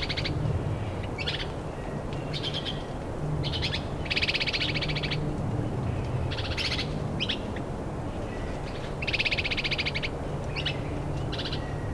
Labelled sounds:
Western Fire-eye (Pyriglena maura)